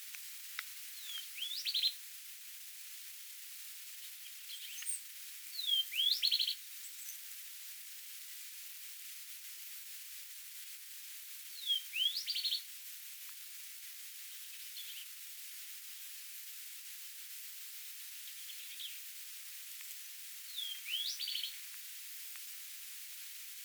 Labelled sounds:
Happy Wren (Pheugopedius felix)
- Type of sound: song
- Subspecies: sonorae
- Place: Topolobampo, Ahome, Sinaloa, Mexico
- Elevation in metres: 40
- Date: 2019-08-21 07:30
- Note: Celular Android y app Recforge II